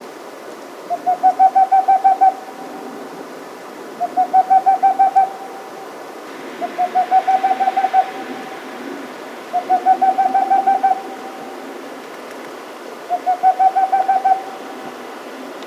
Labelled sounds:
Boreal Owl (Aegolius funereus)
- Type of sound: song
- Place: Baulmes, Jura-Nord vaudois District, Vaud, Switzerland
- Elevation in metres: 1200
- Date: 2010-04-29 21:00